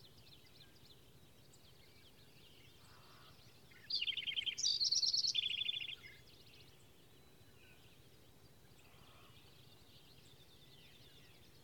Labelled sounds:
Lincoln's Sparrow (Melospiza lincolnii)
- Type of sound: song